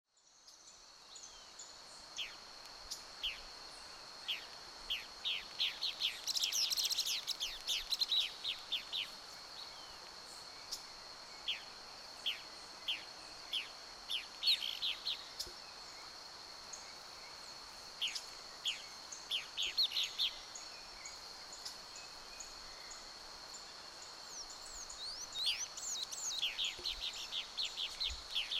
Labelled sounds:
Three-striped Flycatcher (Conopias trivirgatus)
- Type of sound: call, flight call, song
- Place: Cainguás, Misiones Province, Argentina
- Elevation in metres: 200
- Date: 2014-11-08 07:00